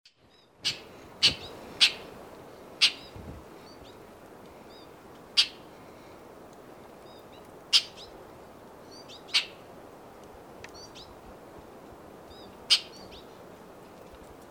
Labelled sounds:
Fasciated Wren (Campylorhynchus fasciatus)
- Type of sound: call
- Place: Bosque Cachil, Peru
- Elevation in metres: 2500
- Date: 2010-07-23 08:59